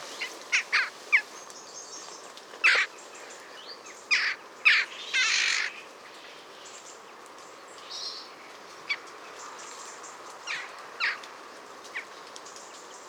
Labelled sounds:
Western Jackdaw (Coloeus monedula)
- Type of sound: call, flight call
- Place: Audinghen, Pas-de-Calais, Hauts-de-France, France
- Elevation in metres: 60
- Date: 2020-10-03 07:30